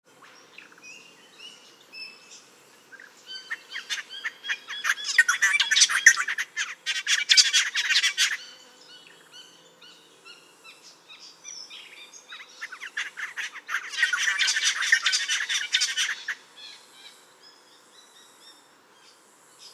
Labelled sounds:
Spangled Drongo (Dicrurus bracteatus)
- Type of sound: call
- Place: Witches Falls, Tamborine NP Qld, Australia
- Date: 2011-12-30 08:29